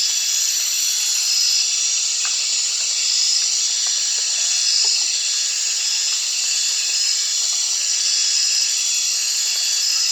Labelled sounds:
Tawny-bellied Screech Owl (Megascops watsonii)
- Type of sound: song